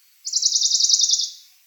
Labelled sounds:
Western Bonelli's Warbler (Phylloscopus bonelli)
- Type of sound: song
- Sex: male
- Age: adult
- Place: Arrondissement Turnhout (near Herselt), Antwerp, Flanders, Belgium
- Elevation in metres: 20
- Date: 2022-05-07 20:00
- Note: Possible hybrid with sibilatrix